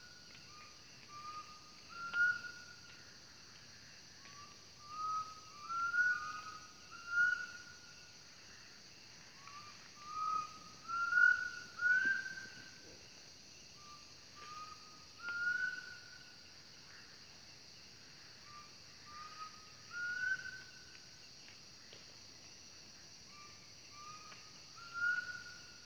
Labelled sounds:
Black Cuckoo (Cuculus clamosus)
- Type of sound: song